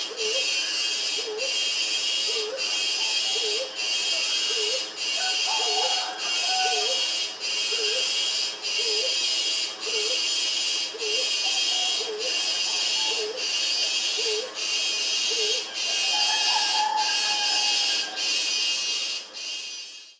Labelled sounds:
Brown Hawk-Owl (Ninox scutulata)
- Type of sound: song
- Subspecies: scutulata
- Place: Malang Rapat, Bintan Regency, Riau Islands, Indonesia
- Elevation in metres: 0
- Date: 2024-04-08 05:00